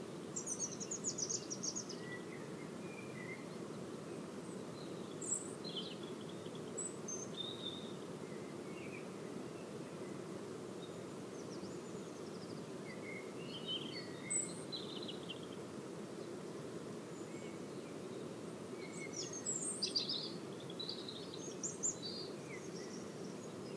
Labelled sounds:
European Robin (Erithacus rubecula)